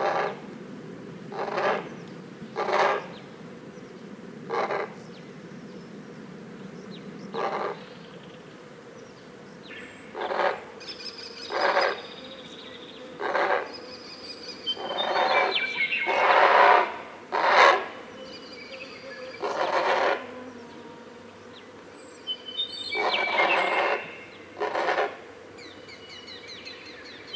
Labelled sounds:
Great Blue Heron (Ardea herodias)
- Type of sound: call